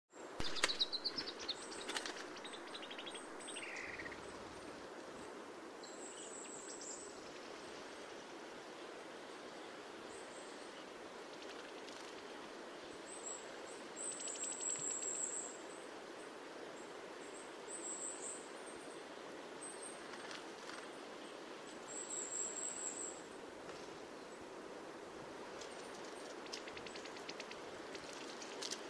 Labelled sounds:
Hazel Grouse (Tetrastes bonasia)
- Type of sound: call
- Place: Tivedens National Park, Västergötland, Sweden
- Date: 2010-10-02 09:39
- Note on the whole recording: anxiety call and wingflap from female